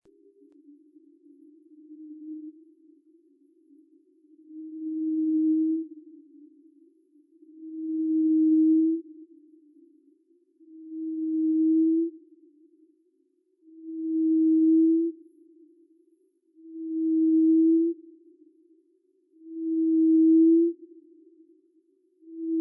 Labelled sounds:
Common Buttonquail (Turnix sylvaticus)
- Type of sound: song
- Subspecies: sylvaticus
- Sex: female
- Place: El Jadida, Doukkala-Abda, Morocco
- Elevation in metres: 0
- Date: 2016-05-02